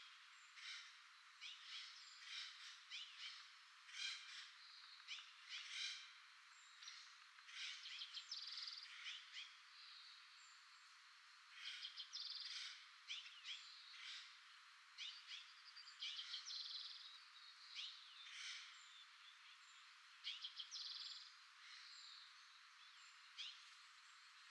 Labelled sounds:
Acorn Woodpecker (Melanerpes formicivorus)
- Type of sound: call